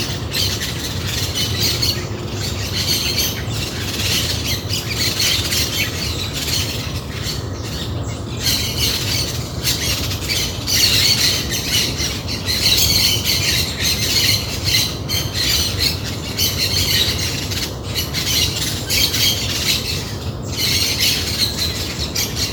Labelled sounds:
Yellow-chevroned Parakeet (Brotogeris chiriri)
- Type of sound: song